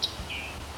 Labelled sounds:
Scarlet Tanager (Piranga olivacea)
- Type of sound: call
- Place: Stoner Woods along Red River, Caddo Parish, Louisiana, United States
- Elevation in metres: 50
- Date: 2013-05-05 10:00
- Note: Migrant. Dense, mature riparian- e cottonwood, sycamore, rough-leaf dogwood, box-elder maple, poison ivy Va creeper. Bird furtive, calling from approx 30 feet within surrounding ~80-90' canopy. Sony PCM-D50